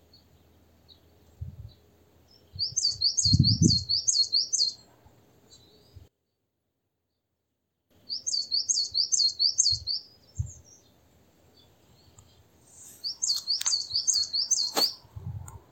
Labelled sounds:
Coal Tit (Periparus ater)
- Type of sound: song